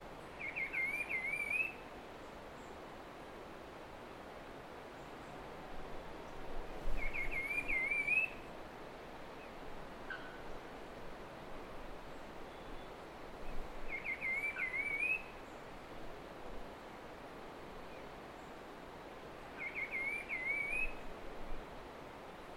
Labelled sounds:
Rufous-browed Peppershrike (Cyclarhis gujanensis)
- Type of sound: song
- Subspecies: ochrocephala
- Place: Mulher de Pedra, Teresópolis, Rio de Janeiro, Brazil
- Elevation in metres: 1200
- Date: 2017-07-09 09:45